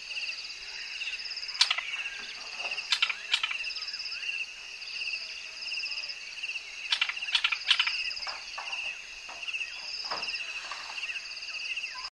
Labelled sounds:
White-browed Robin-Chat (Cossypha heuglini)